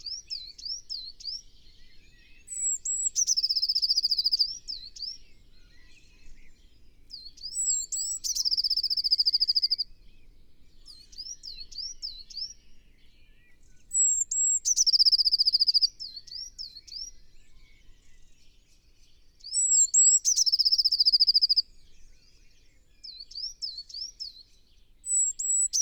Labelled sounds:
Coal Tit (Periparus ater)
- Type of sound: song